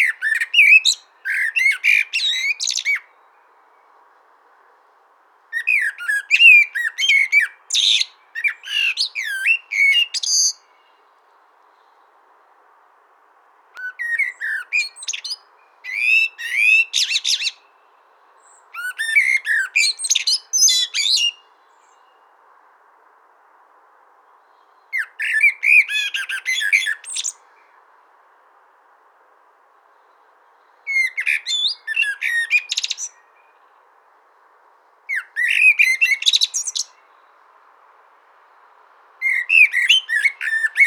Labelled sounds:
Common Blackbird (Turdus merula)
- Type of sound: song